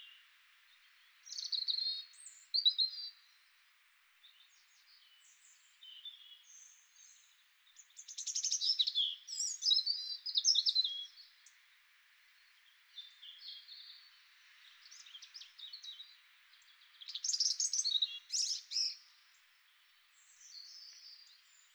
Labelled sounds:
European Robin (Erithacus rubecula)